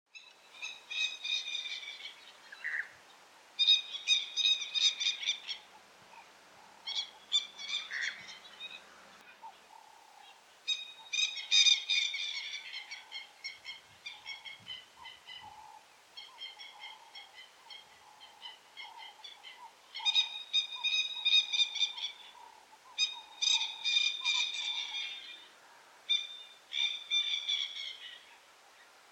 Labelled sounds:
Coqui Francolin (Campocolinus coqui)
- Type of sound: song
- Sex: male
- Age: adult
- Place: Near Malelane Gate, Kruger National Park, Ehlanzeni District Municipality, Mpumalanga, South Africa
- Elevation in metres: 320
- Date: 1991-08-26 09:00
- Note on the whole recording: Three birds calling in grassy savanna. Original analogue recording digitized. Minimal high pass filtering applied; normalized to -6dB